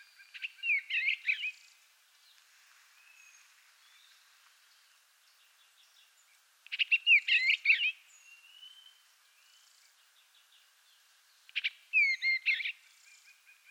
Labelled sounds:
Eastern Bluebird (Sialia sialis)
- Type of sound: song